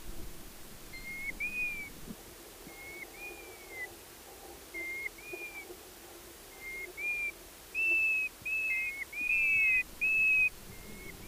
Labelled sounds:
European Golden Plover (Pluvialis apricaria)